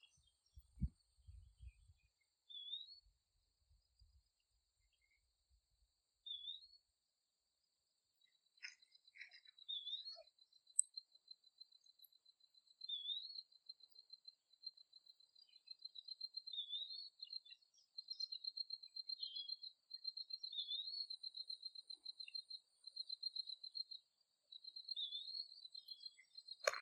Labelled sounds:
Eastern Wood Pewee (Contopus virens)
- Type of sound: call
- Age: adult
- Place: Alamo, Lincoln County, Nevada, United States
- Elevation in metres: 1000
- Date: 2022-05-31 17:00
- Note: Out of range, state review species. Open to second opinions, but the call seems far to clear and slurred for Western. It matches the typical Eastern call much better